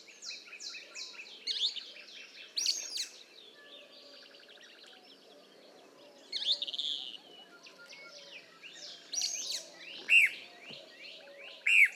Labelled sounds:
Sulphur-bellied Flycatcher (Myiodynastes luteiventris)